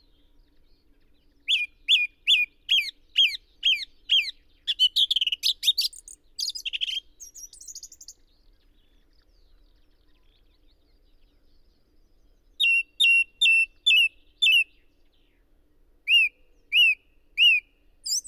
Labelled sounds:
Song Thrush (Turdus philomelos)
- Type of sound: song